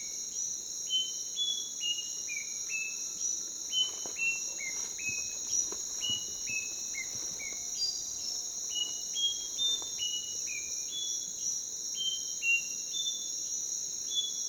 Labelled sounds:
Northern Nightingale-Wren (Microcerculus philomela)
- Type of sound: song